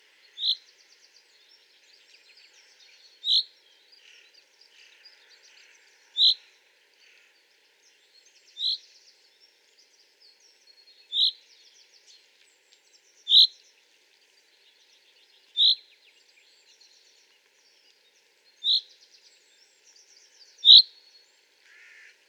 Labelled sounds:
Common Chaffinch (Fringilla coelebs)
- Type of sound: call, raincall
- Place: Villepreux, Yvelines, Île-de-France, France
- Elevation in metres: 80
- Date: 2020-03-17 07:00